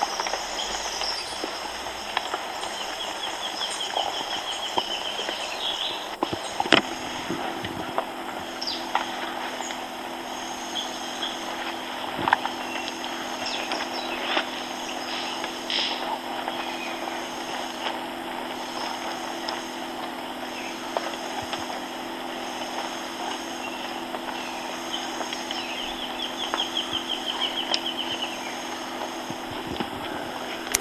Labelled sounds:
Moustached Antwren (Myrmotherula ignota)
- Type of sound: song